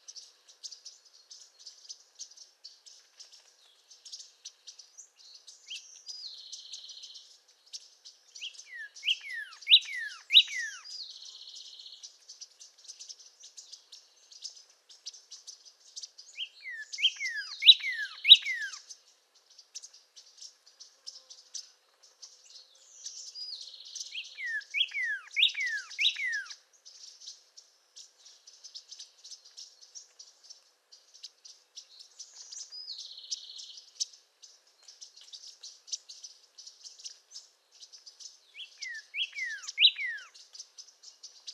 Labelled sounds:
Northern Cardinal (Cardinalis cardinalis)
- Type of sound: song